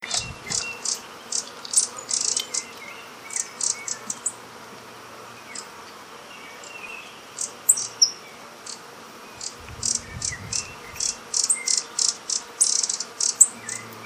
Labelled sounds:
Glittering-throated Emerald (Chionomesa fimbriata)
- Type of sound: flight call
- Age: adult
- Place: Reserva do Setor Sítio de Recreio Caraíbas-Goiânia, Goiás, Brazil
- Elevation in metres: 750
- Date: 2021-08-10 13:26